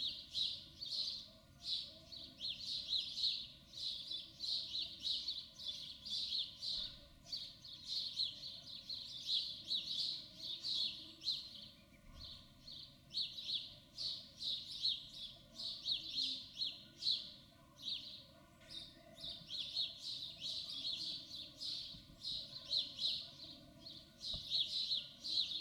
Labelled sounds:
House Sparrow (Passer domesticus)